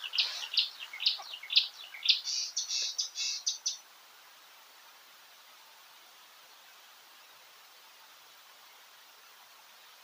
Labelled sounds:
Marsh Warbler (Acrocephalus palustris)
- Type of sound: song